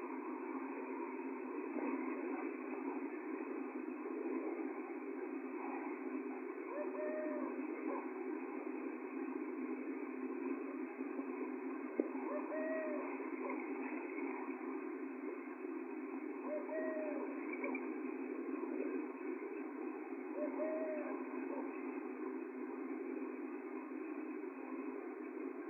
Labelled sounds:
Eurasian Collared Dove (Streptopelia decaocto)
- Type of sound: song